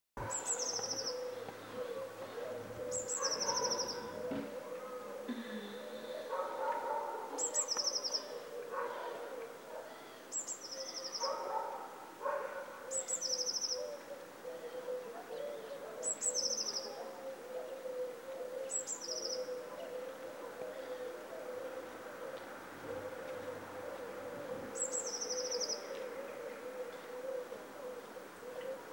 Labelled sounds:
Eurasian Blue Tit (Cyanistes caeruleus)
- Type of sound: song
- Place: Drăgășani, Municipiul Drăgășani, Județul Vâlcea, Romania
- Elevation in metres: 160
- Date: 2015-03-01 14:00